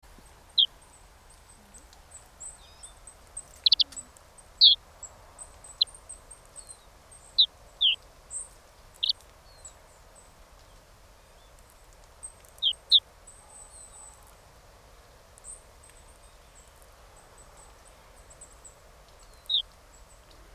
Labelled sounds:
Lapland Longspur (Calcarius lapponicus)
- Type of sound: flight call
- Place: Dąbkowice, Western Pomerania, Poland
- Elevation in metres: 0
- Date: 2014-10-31 11:30